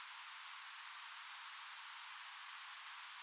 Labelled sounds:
Common Swift (Apus apus)
- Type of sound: nocturnal flight call
- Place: Angers, Maine-et-Loire, Pays de la Loire, France
- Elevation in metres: 40
- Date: 2020-04-26 04:15